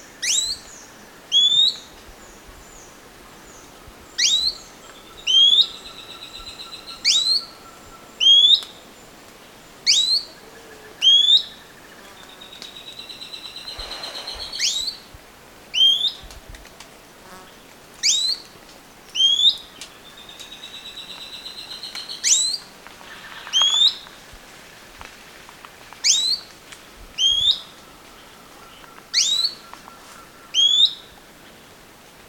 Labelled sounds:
Ochre-cheeked Spinetail (Synallaxis scutata)
- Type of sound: song